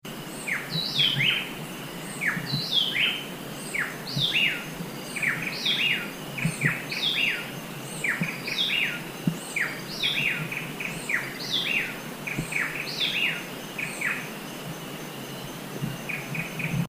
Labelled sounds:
Moustached Wren (Pheugopedius genibarbis)
- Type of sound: song
- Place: Passo de Camaragibe, Alagoas, Brazil
- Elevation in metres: 10
- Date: 2011-06-13 11:00